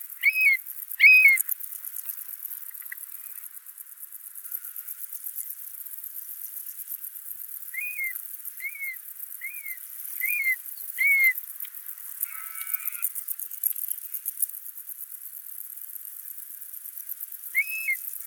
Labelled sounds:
Long-legged Buzzard (Buteo rufinus)
- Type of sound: call